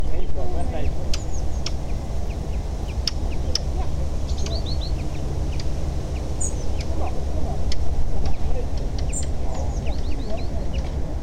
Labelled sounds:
Ring Ouzel (Turdus torquatus)
- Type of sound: alarm call
- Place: Rekken, Berkelland, Gelderland, Netherlands
- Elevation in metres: 20
- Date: 2022-10-01 10:00